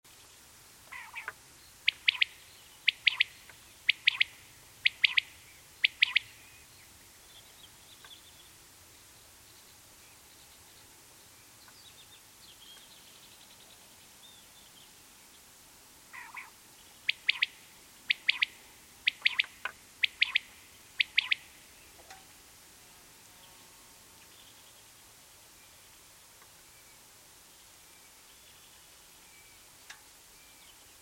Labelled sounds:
Common Quail (Coturnix coturnix)
- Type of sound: song
- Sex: female, male
- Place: Ängsgården, Trögden, Uppland, Sweden
- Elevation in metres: 0
- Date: 2018-06-23 00:00
- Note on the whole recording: SNR 43dB(ISO/ITU) (male). SNR 22dB(ISO/ITU) (female)